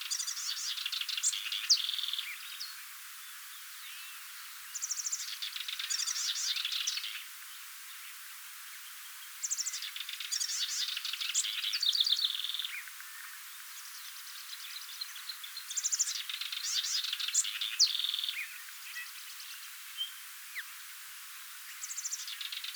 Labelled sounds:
House Wren (Troglodytes aedon)
- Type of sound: song